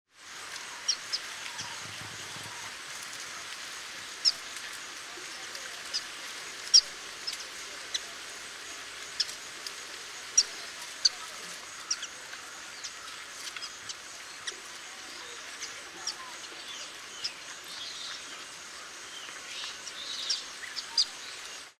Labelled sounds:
Orange-cheeked Waxbill (Estrilda melpoda)
- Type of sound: call
- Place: Farasutu Forest, Gambia
- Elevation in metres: 10
- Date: 2018-06-20 09:30